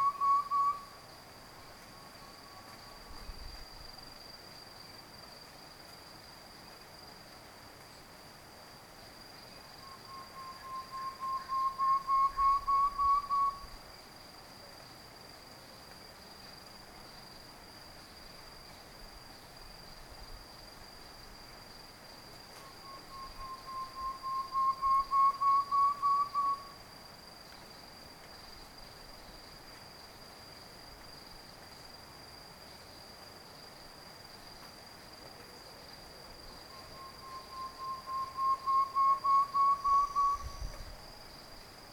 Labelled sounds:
Tepui Antpitta (Myrmothera simplex)
- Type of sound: song